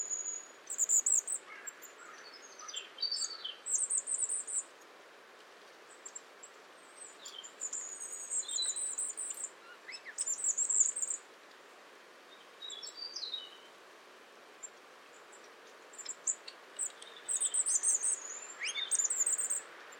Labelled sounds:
Long-tailed Tit (Aegithalos caudatus)
- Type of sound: call, flight call
- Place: Arrondissement de Tournai-Mouscron (near Brunehaut), Hainaut, Région Wallonne, Belgium
- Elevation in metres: 30
- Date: 2022-02-23 14:40